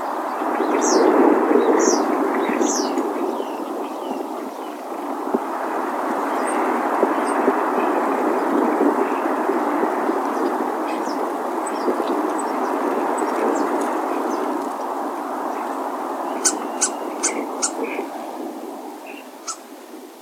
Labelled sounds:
Common Starling (Sturnus vulgaris)